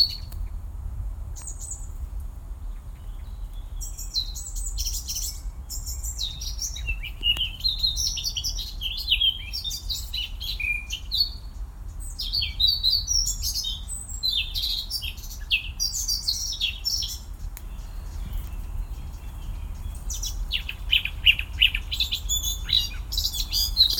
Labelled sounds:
Eurasian Blackcap (Sylvia atricapilla)
- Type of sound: song